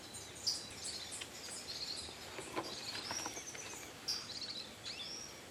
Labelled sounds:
Southern Beardless Tyrannulet (Camptostoma obsoletum)
- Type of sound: song
- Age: adult
- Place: Caturaí-Goiás Rio dos peixes, Brazil
- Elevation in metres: 700
- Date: 2023-05-25 8:37
- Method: in the hand